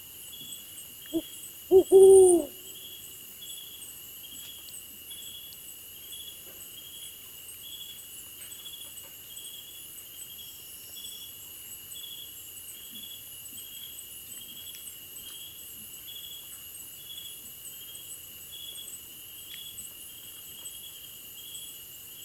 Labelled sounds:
Brown Wood Owl (Strix leptogrammica)
- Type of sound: call